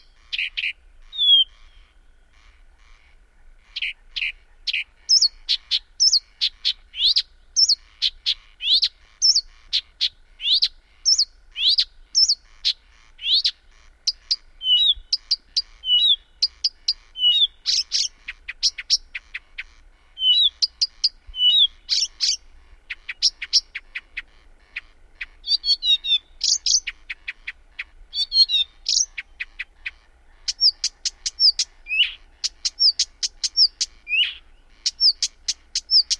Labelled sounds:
Blyth's Reed Warbler (Acrocephalus dumetorum)
- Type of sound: song